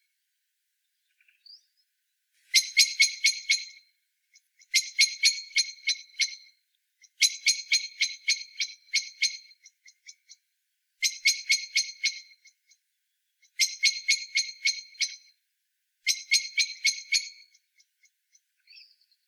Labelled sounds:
Common Blackbird (Turdus merula)
- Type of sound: call